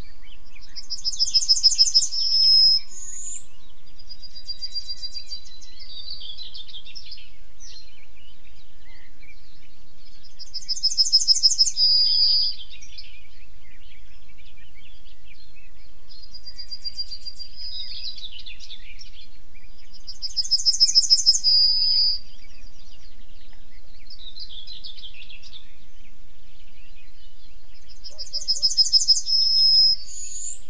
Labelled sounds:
Yellowhammer (Emberiza citrinella)
- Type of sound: song